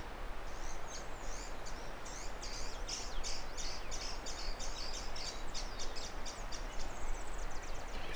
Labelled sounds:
Sclater's Tyrannulet (Phyllomyias sclateri)
- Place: Animas, Chicoana, Salta, Argentina
- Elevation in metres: 1600
- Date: 2022-12-22 08:00